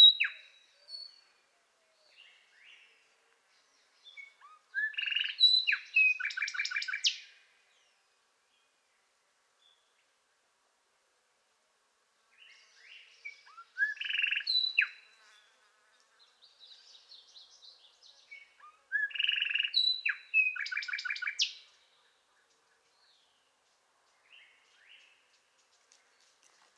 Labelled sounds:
Sinaloa Wren (Thryophilus sinaloa)